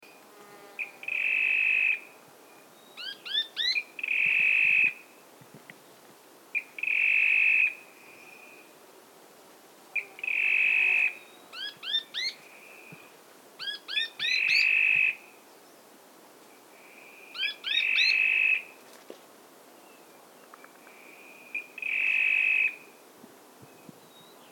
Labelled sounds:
Junin Antpitta (Grallaria obscura)
- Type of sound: song
- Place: Apalla-Andamarca Road, Junin, Peru
- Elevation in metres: 3200
- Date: 2013-10-04 15:29
- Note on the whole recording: Highpass 250Hz, volume up